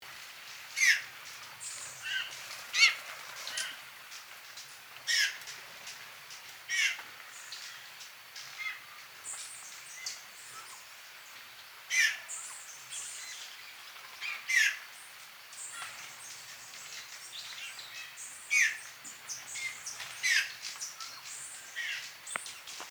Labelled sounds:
Black-chested Jay (Cyanocorax affinis)
- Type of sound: call
- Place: RNA El Dorado, Sierra de Santa Marta, Magdalena, Colombia
- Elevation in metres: 2000
- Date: 2019-10-21 15:00
- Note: About 7m away in cloud forest